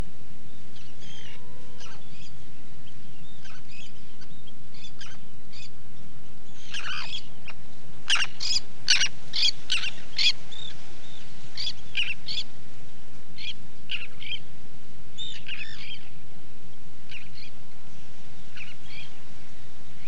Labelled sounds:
Roseate Tern (Sterna dougallii)
- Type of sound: flight call
- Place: Carne, Wexford, County Wexford, Ireland
- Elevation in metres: 0
- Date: 2022-07-19 07:00